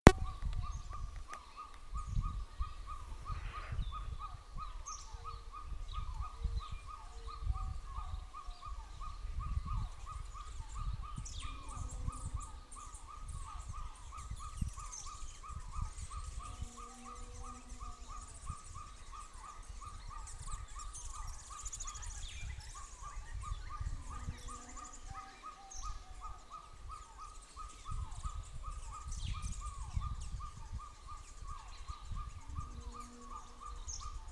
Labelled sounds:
Costa Rican Pygmy Owl (Glaucidium costaricanum)
- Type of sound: call
- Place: Volcan Irazu National Park, Costa Rica
- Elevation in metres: 3000
- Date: 2019-03-10 05:00